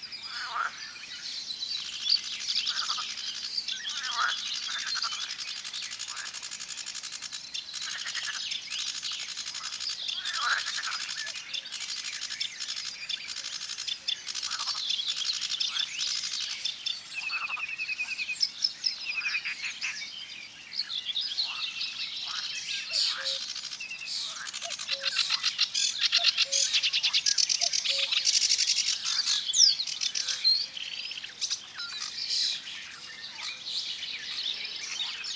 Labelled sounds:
Sedge Warbler (Acrocephalus schoenobaenus)